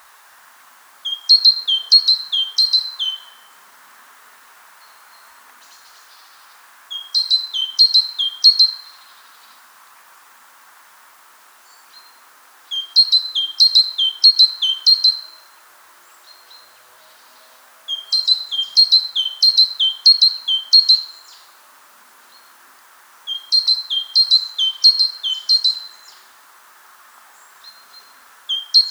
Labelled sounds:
Great Tit (Parus major)
- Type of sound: song